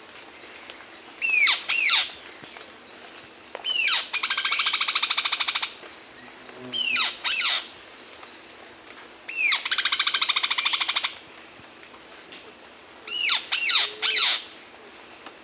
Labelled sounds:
East Amazonian Fire-eye (Pyriglena leuconota)